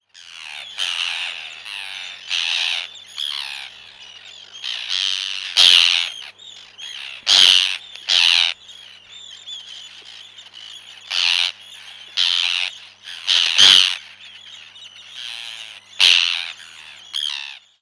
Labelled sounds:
Arctic Tern (Sterna paradisaea)
- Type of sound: alarm call, call, flight call
- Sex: female, male
- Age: adult
- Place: Fagurhólsmýri, Sveitarfélagið Hornafjörður, Iceland
- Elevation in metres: 50
- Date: 2023-07-15 14:30
- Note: cris d'intimidation, en colonie